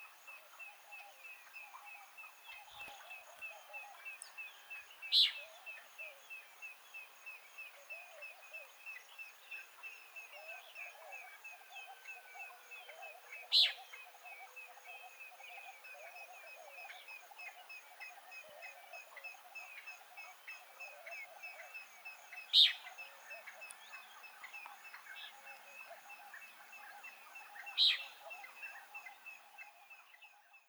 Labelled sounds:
Bronze-tailed Starling (Lamprotornis chalcurus)
- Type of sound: call